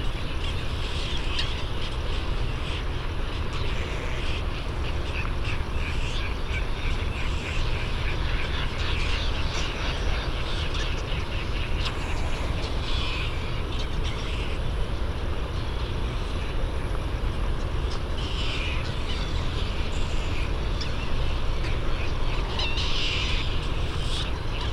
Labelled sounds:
Bonin Petrel (Pterodroma hypoleuca)